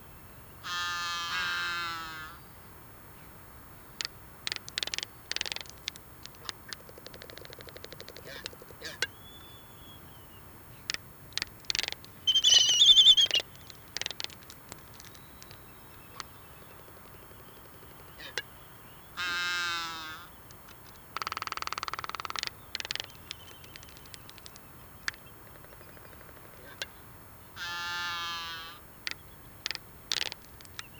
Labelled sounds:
Laysan Albatross (Phoebastria immutabilis)
- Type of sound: call